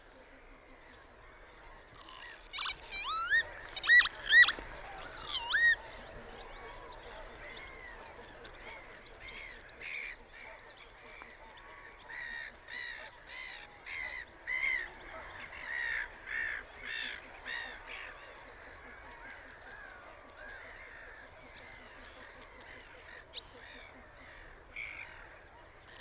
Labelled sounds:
Northern Lapwing (Vanellus vanellus)
- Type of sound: song